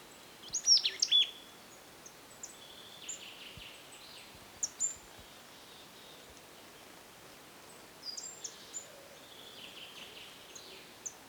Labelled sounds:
Marsh Tit (Poecile palustris)